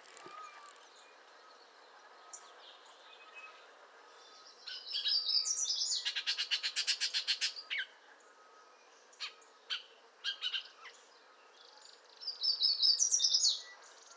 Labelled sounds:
Bullock's Oriole (Icterus bullockii)